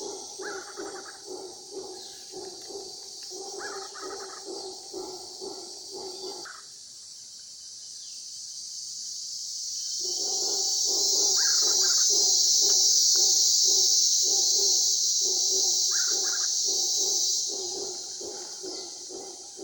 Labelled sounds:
Black-crowned Antshrike (Thamnophilus atrinucha)
- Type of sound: call